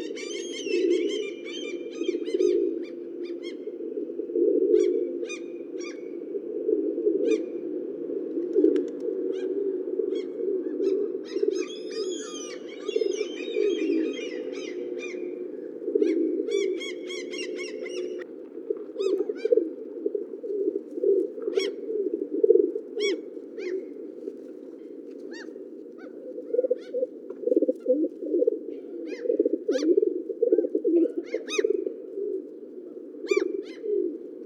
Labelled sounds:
Rock Dove (Columba livia)
- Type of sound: song